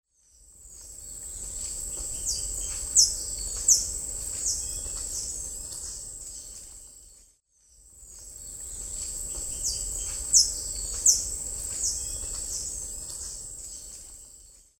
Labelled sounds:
Bronzy Hermit (Glaucis aeneus)
- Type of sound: flight call
- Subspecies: columbiana
- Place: Esmeraldas: Playa de Oro, village and vicinity, Río Santiago, Ecuador
- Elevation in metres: 60